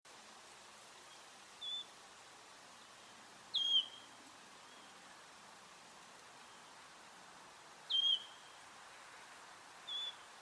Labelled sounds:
Wood Warbler (Phylloscopus sibilatrix)
- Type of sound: call
- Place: Heiligenberg (Heidelberg), Karlsruhe, Baden-Württemberg, Germany
- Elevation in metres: 440
- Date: 2019-07-07 15:16